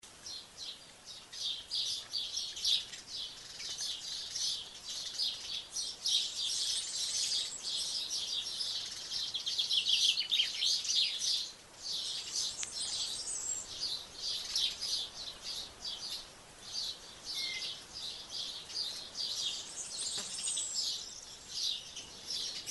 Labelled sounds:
House Sparrow (Passer domesticus)
- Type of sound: alarm call, begging call, call, flight call
- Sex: female, male
- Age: juvenile
- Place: cerca del pantano de la minilla, sevilla, andalucía, Spain
- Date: 2016-06-02
- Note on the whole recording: Parte 24 de 31. Una jornada en una colonia de cría de gorrión común ubicada en el puente que cruza un pequeño arroyo en el campo cerca de una explotación de ganado vacuno. Junto a los gorriones se oyen en segundo plano las especies forestales que comparten este hábitat y también el macho residente de ruiseñor común que vive en la orilla del este arroyo. De vez en cuándo algún depredador hace que todas las aves de la zona prorrumpan en llamadas de alarma. Algún mugido esporádico denota la cercanía de las vacas de esta explotación